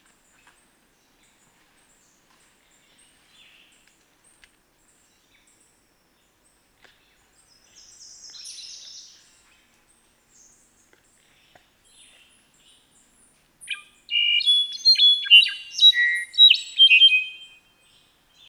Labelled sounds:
Slate-colored Solitaire (Myadestes unicolor)
- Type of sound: song